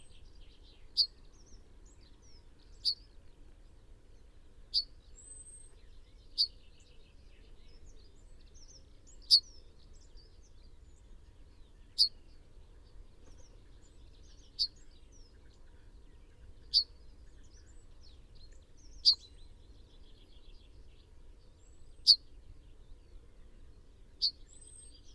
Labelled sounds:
Yellowhammer (Emberiza citrinella)
- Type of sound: call
- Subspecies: citrinella
- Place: Ryedale District, (near Helperthorpe), North Yorkshire, England, United Kingdom
- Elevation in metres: 80
- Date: 2019-03-21 06:04